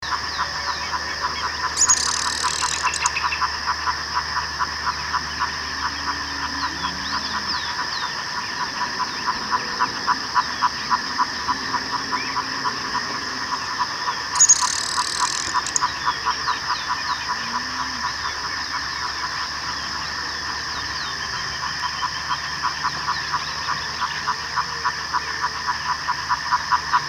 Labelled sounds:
Tufted Tit-Spinetail (Leptasthenura platensis)
- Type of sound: song
- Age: adult
- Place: Barra do Quaraí, Rio Grande do Sul, Brazil
- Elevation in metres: 50
- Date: 2019-11-25 07:00